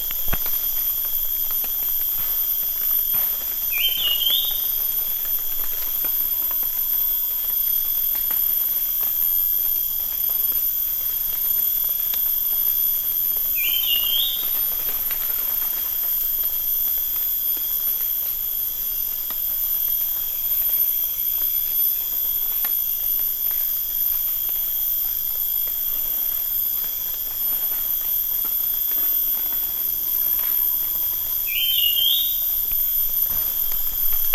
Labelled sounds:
White-chested Babbler (Pellorneum rostratum)
- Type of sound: song
- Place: Jalan Mungkom, Brunei
- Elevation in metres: 20
- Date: 2019-03-27 06:30